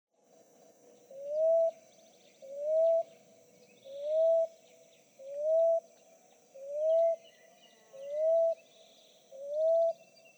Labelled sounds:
Common Ground Dove (Columbina passerina)
- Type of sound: song
- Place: Three Lakes WMA, Kenansville, Osceola, Florida, United States
- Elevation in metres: 20
- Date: 2013-06-08 06:08
- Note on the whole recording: Bird not seen, no playback